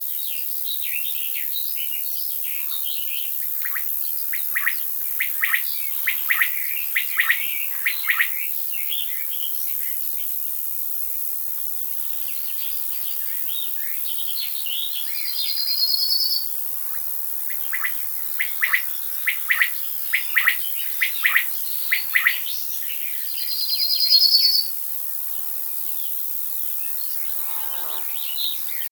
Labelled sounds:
Common Quail (Coturnix coturnix)
- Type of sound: song
- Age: adult
- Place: Feldmark zw. Issing u. Thaining Landsberg am Lech (near Thaining), Oberbayern, Bayern, Germany
- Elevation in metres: 700
- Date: 2022-07-09 08:54
- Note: with a very full sound!